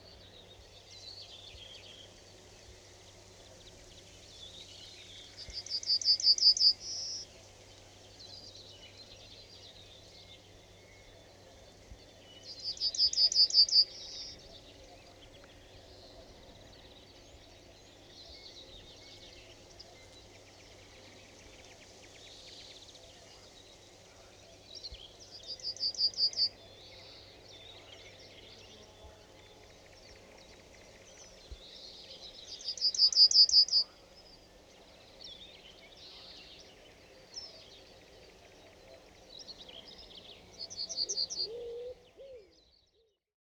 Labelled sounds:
Yellowhammer (Emberiza citrinella)
- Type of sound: song